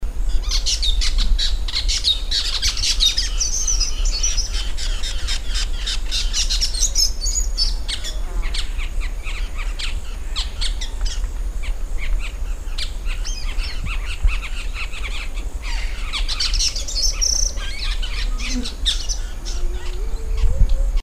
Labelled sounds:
Metallic Starling (Aplonis metallica)
- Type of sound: call
- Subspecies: nitida
- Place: Ranongga, Western Province, Solomon Islands
- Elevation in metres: 150
- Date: 2006-12-15 08:00
- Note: Tape ref. Edirol 15_0800